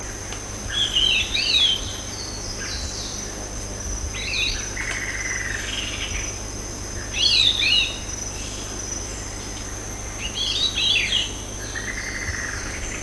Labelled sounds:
Swainson's Thrush (Catharus ustulatus)
- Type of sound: song
- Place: Noel Kempff Mercado National Park, Huanchaca Dos, Bolivia
- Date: 2002-11-15 06:27
- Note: Perch height 4 m. Distance to mike: 8 m. series of four songs given by male. Habitat: Evergreen lowland forest, Gallery forest. Ref: NKM08A547